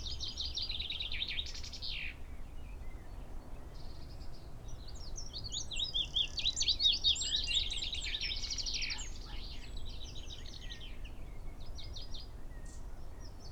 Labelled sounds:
Willow Warbler (Phylloscopus trochilus)
- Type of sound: song